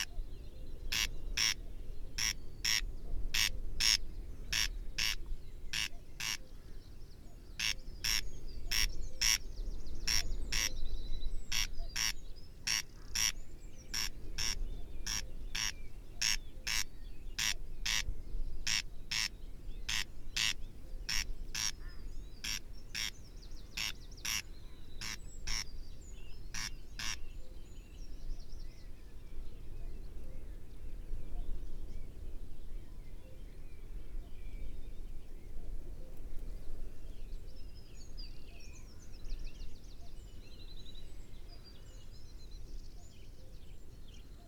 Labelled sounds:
Corn Crake (Crex crex)
- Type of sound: song